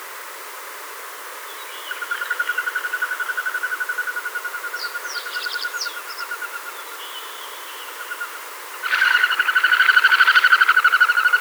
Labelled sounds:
Common Goldeneye (Bucephala clangula)
- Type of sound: song
- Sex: male
- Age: adult
- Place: Skibotn, Storfjord kommune, Troms og Finnmark, Norway
- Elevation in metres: 90
- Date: 2023-05-13 08:00
- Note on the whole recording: Bird flying in front splashing into water and displayin